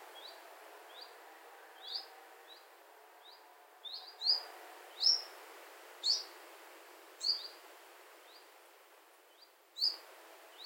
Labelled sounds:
Common Chiffchaff (Phylloscopus collybita)
- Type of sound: call